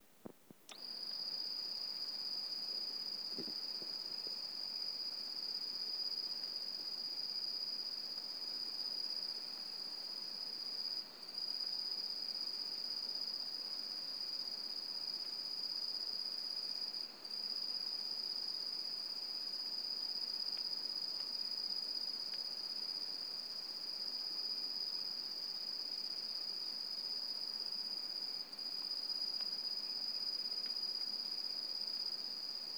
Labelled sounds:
Gymnogryllus leucostictus
- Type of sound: calling song
- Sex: male
- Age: adult
- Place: West Java, Cibodas [Tjibodas], Indonesia
- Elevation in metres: 1400
- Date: 1993-03-25
- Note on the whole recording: Filename: 0646.wav; light: dark; tape: BASF CMII; tape no.: SO3/93:229-253; filter: microphone filter below 100 Hz